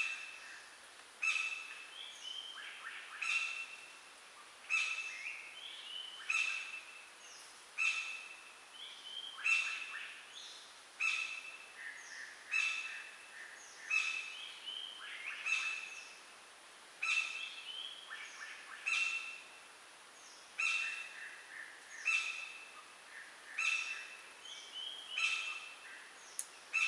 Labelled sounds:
White-bellied Woodpecker (Dryocopus javensis)
- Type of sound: call